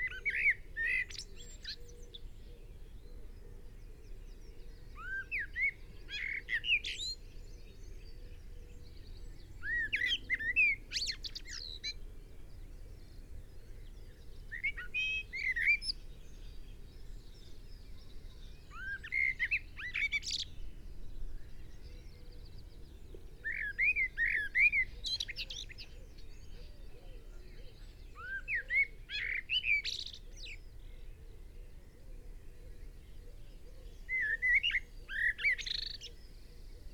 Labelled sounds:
Common Blackbird (Turdus merula)
- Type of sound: song